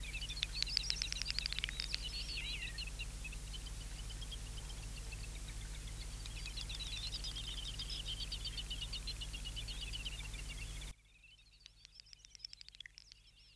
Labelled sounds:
Great Snipe (Gallinago media)
- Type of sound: flight call, song
- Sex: male
- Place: Gmina Michałowo, Białystok County, podlaskie, Poland
- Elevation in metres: 130
- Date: 2019-05-07 22:00